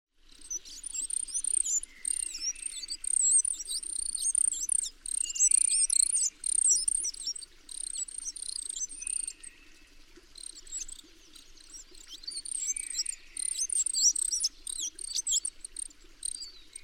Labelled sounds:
Coal Tit (Periparus ater)
- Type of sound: subsong
- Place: Hoge Venen, Liége, Belgium
- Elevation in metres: 500
- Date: 2021-04-20 10:00
- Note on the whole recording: Some type of begging song, uttered by a single adult bird while quivering its wings